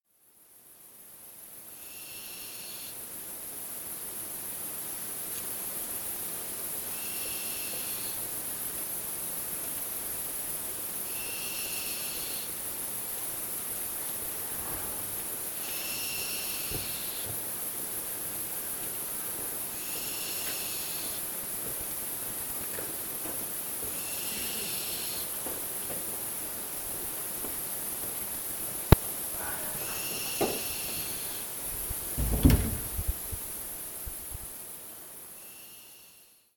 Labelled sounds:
Western Barn Owl (Tyto alba)
- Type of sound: begging call, hatchling or nestling
- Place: Isle of Wight (near Ventnor), Isle of Wight, England, United Kingdom
- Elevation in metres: 90
- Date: 2020-08-02 23:14